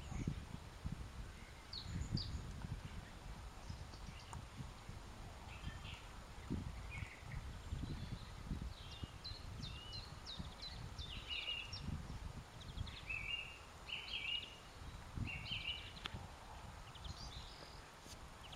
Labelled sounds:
Song Thrush (Turdus philomelos)
- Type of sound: song